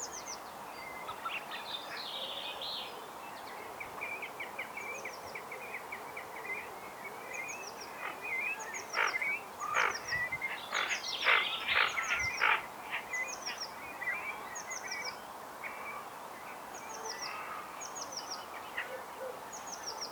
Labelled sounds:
Tufted Duck (Aythya fuligula)
- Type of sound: call